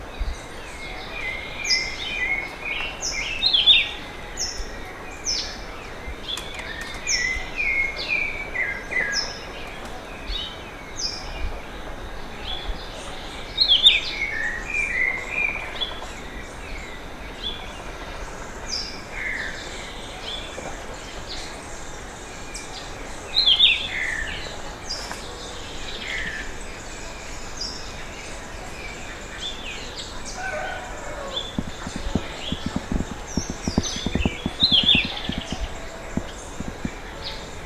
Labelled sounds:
Golden-fronted Greenlet (Pachysylvia aurantiifrons)
- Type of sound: song
- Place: near La Minca below RNA El Dorado, Sierra de Santa Marta, Magdalena, Colombia
- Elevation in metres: 800
- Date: 2016-04-03 09:00